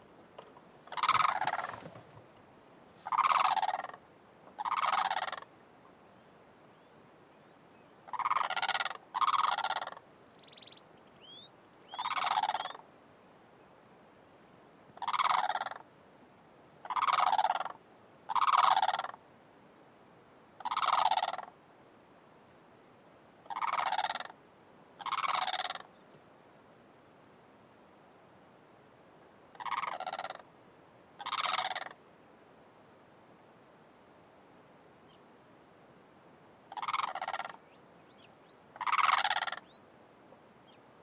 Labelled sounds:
Blue Crane (Grus paradisea)
- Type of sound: call
- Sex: female, male
- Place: Aberdeen Plain, Western District, Eastern Cape, South Africa
- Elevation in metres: 550
- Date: 2017-09-24 12:00
- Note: A pair seen calling in the southern Karoo in early Spring